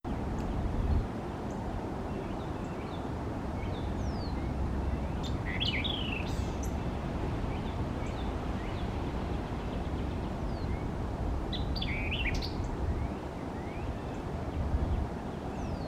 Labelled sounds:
White-eyed Vireo (Vireo griseus)
- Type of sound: song
- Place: Stinchcomb Hike Bike Trail (near Oklahoma City), Oklahoma County, Oklahoma, United States
- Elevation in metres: 380
- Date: 2024-04-06 08:30